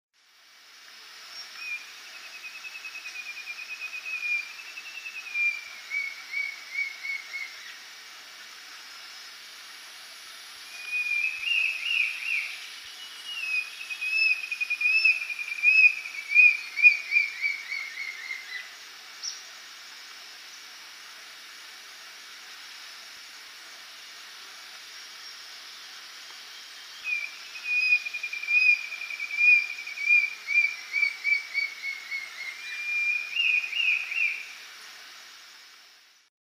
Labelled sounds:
Brown-billed Scythebill (Campylorhamphus pusillus)
- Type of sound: song
- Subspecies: pusillus
- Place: Esmeraldas: Reserva Jatun Sacha de Bilsa, Ecuador
- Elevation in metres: 550
- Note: Moore et al. 2013: Bird Sounds of Ecuador DVD Pair. After playback?